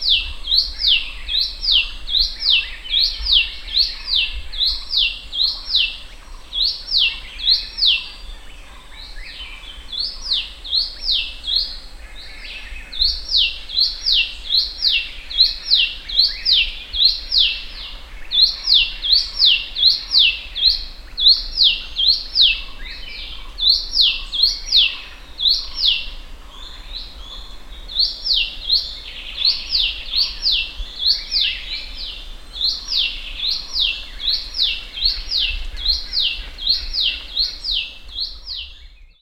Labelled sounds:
Buff-breasted Babbler (Pellorneum tickelli)